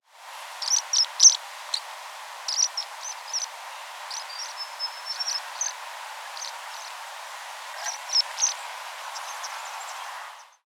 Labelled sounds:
Blue-winged Parrot (Neophema chrysostoma)
- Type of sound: flight call
- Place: Ansons Bay, Break O'Day Council, Tasmania, Australia
- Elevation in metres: 10
- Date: 2020-11-21 07:30